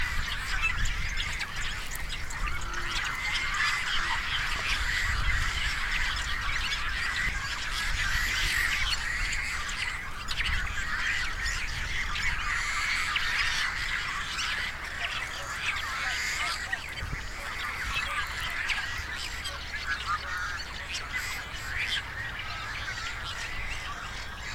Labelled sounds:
Tricolored Blackbird (Agelaius tricolor)
- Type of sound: song
- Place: Near Susanville, CA, United States
- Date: 2010-05-01 14:24
- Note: This colony located near Susanville CA, contained at least 200 Tricolored Blackbirds. During editing I cut out sections of audio that contained talking and excessive wind